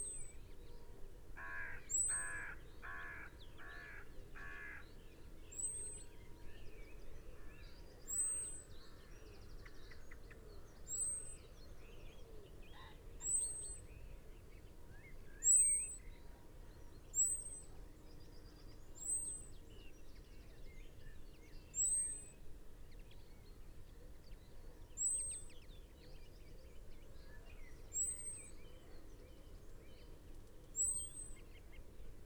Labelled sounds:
Common Blackbird (Turdus merula)